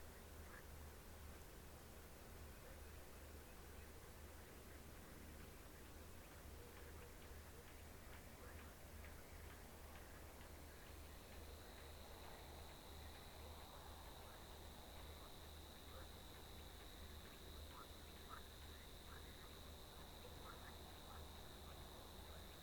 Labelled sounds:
Spotted Crake (Porzana porzana)
- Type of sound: song